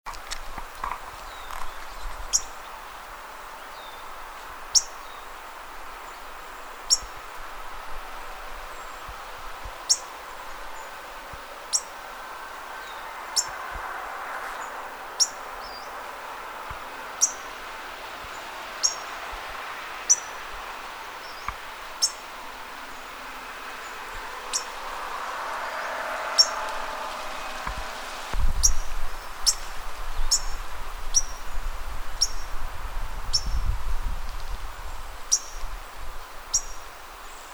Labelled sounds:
White-crowned Sparrow (Zonotrichia leucophrys)
- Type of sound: call
- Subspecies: pugetensis
- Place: Rocky Point Bird Observatory, Metchosin, Vancouver Island, BC, Canada
- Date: 2012-07-31 09:05